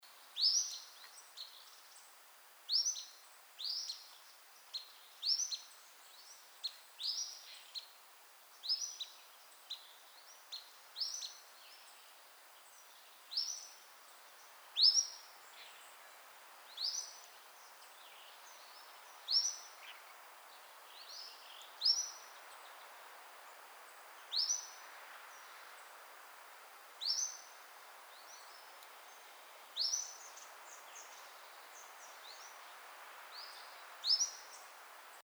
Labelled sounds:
Cordilleran Flycatcher (Empidonax occidentalis)
- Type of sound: song
- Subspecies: hellmayri
- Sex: male
- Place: Crest Trail, Chiricahua Mountains, United States
- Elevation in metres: 2500
- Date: 2012-07-22 06:47
- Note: mostly male position notes, some song phrases added